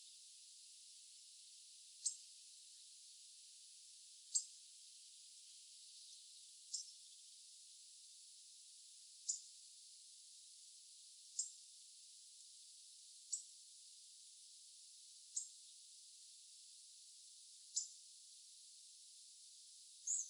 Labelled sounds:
Hawfinch (Coccothraustes coccothraustes)
- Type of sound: call